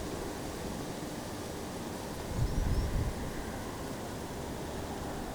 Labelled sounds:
Common Sandpiper (Actitis hypoleucos)
- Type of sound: nocturnal flight call
- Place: Moeskroen, Henegouwen, Waals Gewest, Belgium
- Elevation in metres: 30
- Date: 2020-05-01 04:20